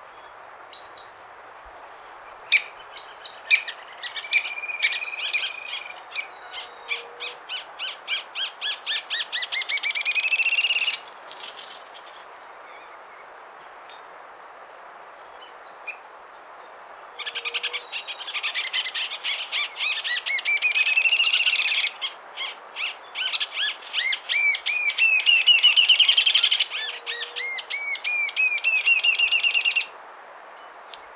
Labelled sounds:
Rufous-tailed Jacamar (Galbula ruficauda)